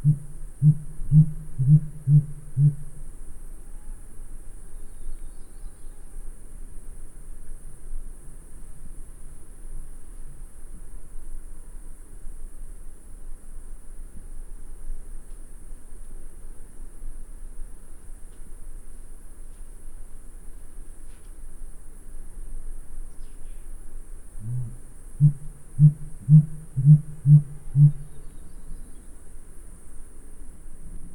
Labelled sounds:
Sooty Grouse (Dendragapus fuliginosus)
- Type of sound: booming hoots